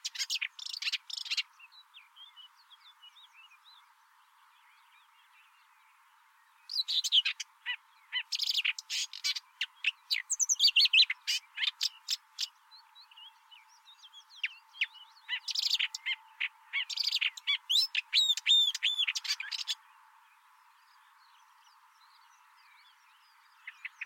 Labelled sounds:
Marsh Warbler (Acrocephalus palustris)
- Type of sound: song